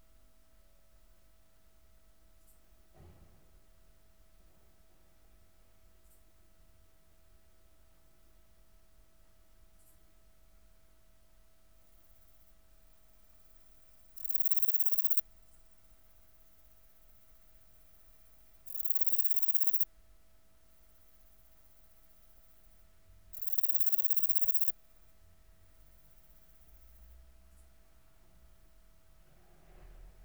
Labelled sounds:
Pyrenean Bush-cricket (Antaxius hispanicus)